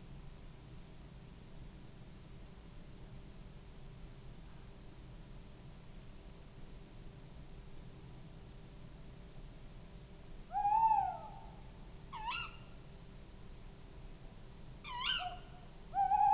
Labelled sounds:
Tawny Owl (Strix aluco)